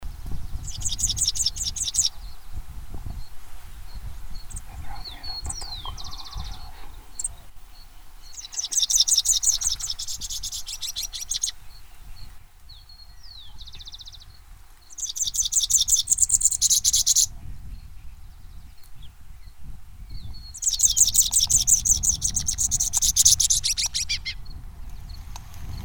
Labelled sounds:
Greater Yellow Finch (Sicalis auriventris)
- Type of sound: song
- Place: Cerro Curamalal (Serranías de Ventania), Pdo. Saavedra, Pcia. Buenos Aires, Argentina
- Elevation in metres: 950
- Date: 2015-11-30 10:00